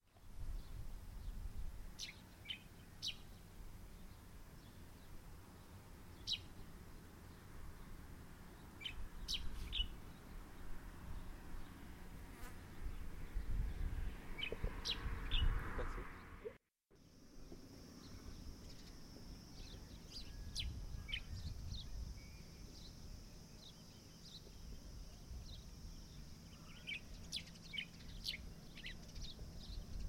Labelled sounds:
Yellow-throated Sparrow (Gymnoris xanthocollis)
- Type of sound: call
- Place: Kalba plain, United Arab Emirates
- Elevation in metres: 10
- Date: 2015-05-08 13:00
- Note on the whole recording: Two birds, both seen - feeding in tops of flowering Acacias and moving steadily from tree to tree, spending 1-2 mins in each. Male regularly giving 2 or 3 note call as recorded; I first assumed this was actually song (only male was giving it)m but 30 mins after making this recording, found a different bird obviously singing (see XC240843 and XC240844). Presented here are two cuts of same individual with recordings made about 5 mins apart